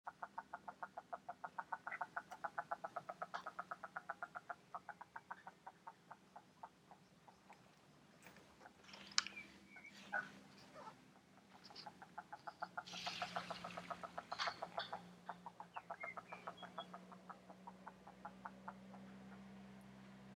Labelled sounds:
Common Merganser (Mergus merganser)
- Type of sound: song
- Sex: female
- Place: Brissago, Locarno, Ticino, Switzerland
- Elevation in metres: 200
- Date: 2017-06-15 07:00